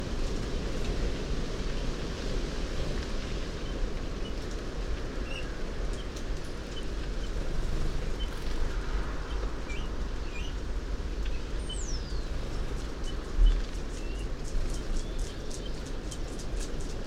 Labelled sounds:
Eurasian Bullfinch (Pyrrhula pyrrhula)
- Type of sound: subsong
- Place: Ireland (near Cobh), Cork, County Cork, Ireland
- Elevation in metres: 30
- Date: 2021-02-08 9:00